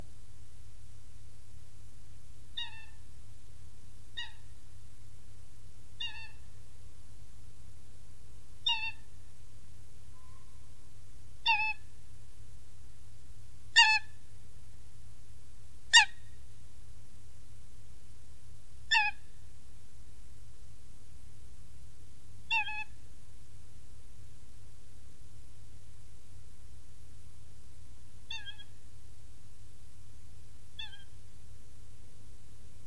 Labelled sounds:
Eurasian Coot (Fulica atra)
- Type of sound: flight call, nocturnal flight call
- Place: Great Britain (near Hunmanby), North Yorkshire, England, United Kingdom
- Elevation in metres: 60
- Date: 2020-04-09 00:21